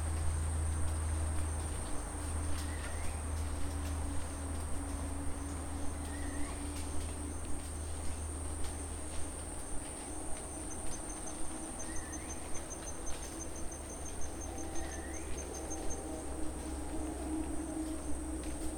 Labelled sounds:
Clay-colored Thrush (Turdus grayi)
- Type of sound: call